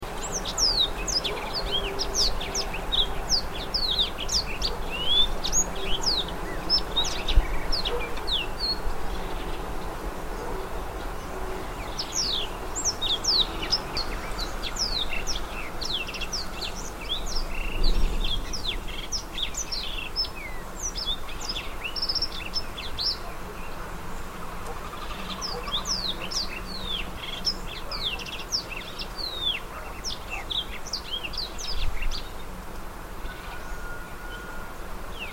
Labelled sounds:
Black-throated Canary (Crithagra atrogularis)
- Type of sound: song
- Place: Graaff-Reinet, Western District, Eastern Cape, South Africa
- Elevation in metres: 750
- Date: 2016-06-26 16:00